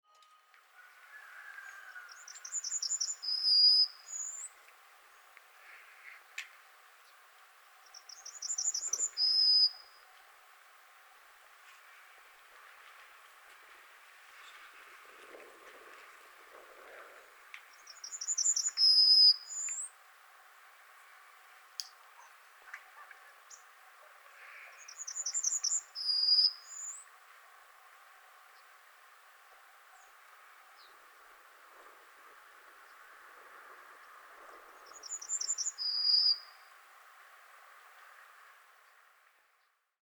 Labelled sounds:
Yellowhammer (Emberiza citrinella)
- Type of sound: song
- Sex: male
- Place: Gmina Radzanów (near Adamowo), mławski, mazowieckie, Poland
- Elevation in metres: 110
- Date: 2016-03-12 13:30
- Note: Same bird XC307014